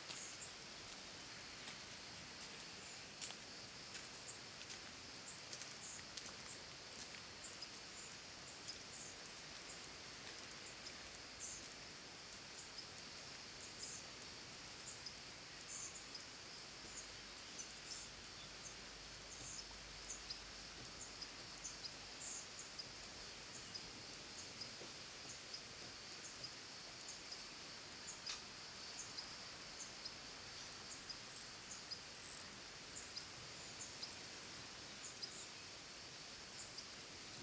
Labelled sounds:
Mediterranean Flycatcher (Muscicapa tyrrhenica)
- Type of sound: call